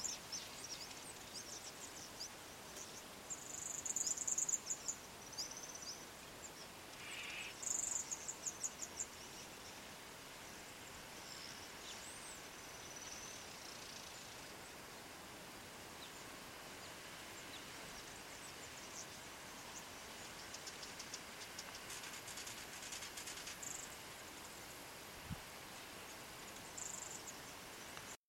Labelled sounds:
Red-collared Widowbird (Euplectes ardens)
- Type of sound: call